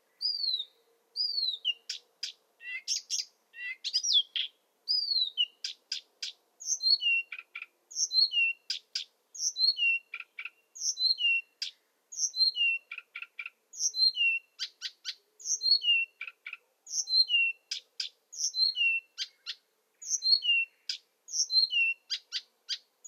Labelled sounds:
Blyth's Reed Warbler (Acrocephalus dumetorum)
- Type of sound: song